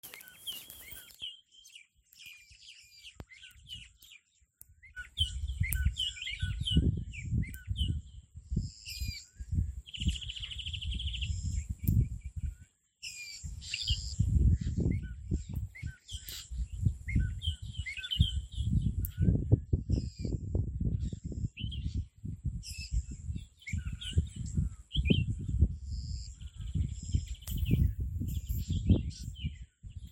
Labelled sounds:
Rufous-necked Laughingthrush (Pterorhinus ruficollis)
- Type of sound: call
- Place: Irongmara, Cachar, Assam, India
- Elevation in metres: 60
- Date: 2017-04-03 05:38
- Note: No filtering used. Recorded in Mobile phone. Habitat: Shrubs with bamboo patches. 4 individuals were seen hopping. weather conditions Cloudy